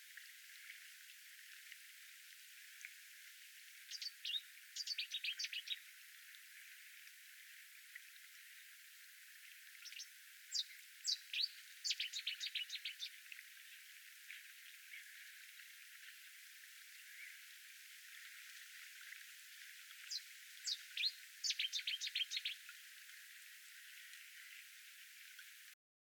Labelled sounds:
Cetti's Warbler (Cettia cetti)
- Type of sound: song